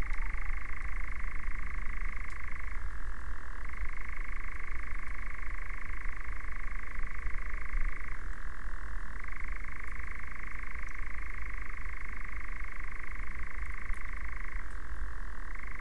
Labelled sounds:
European Nightjar (Caprimulgus europaeus)